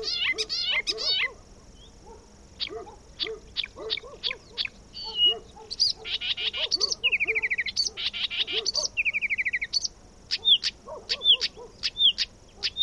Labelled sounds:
Blyth's Reed Warbler (Acrocephalus dumetorum)
- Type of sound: song